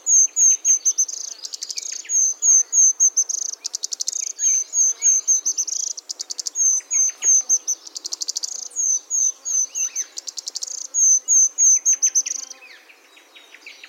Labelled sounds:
Stripe-throated Jery (Neomixis striatigula)
- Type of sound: song